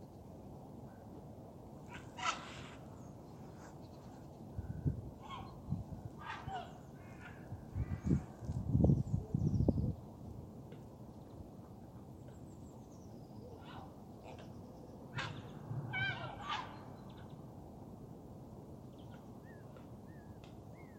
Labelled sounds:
Grey Heron (Ardea cinerea)